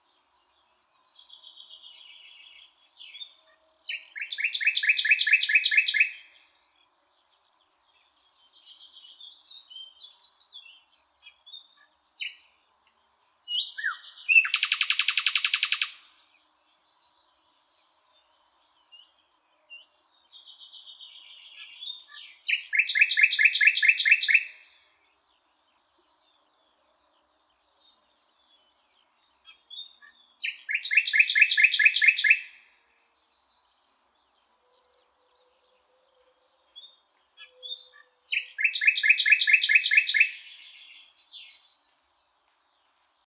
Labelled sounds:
Common Nightingale (Luscinia megarhynchos)
- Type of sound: song